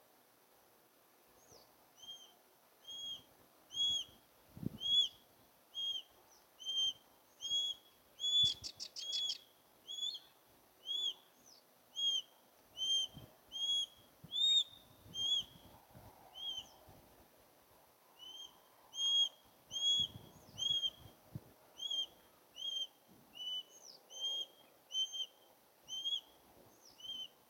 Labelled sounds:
Western Osprey (Pandion haliaetus)
- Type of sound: call
- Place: Almansil (near Faro), Loulé, Faro District, Portugal
- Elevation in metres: 0
- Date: 2022-04-08 09:30